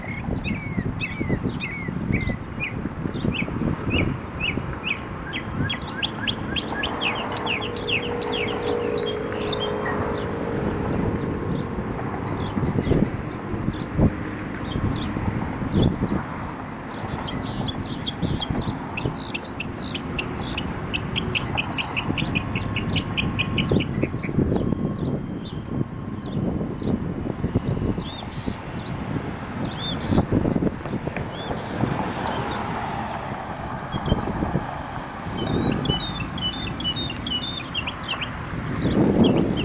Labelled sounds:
Northern Mockingbird (Mimus polyglottos)
- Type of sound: song
- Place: Coppell, Dallas County, Texas, United States
- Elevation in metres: 150
- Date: 2019-05-06 17:30